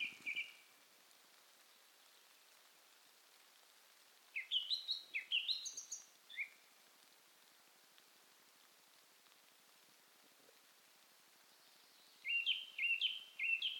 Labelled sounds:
Song Thrush (Turdus philomelos)
- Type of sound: song